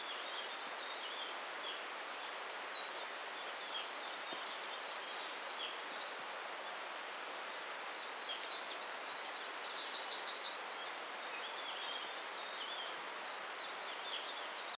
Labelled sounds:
Indian Blue Robin (Larvivora brunnea)
- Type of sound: song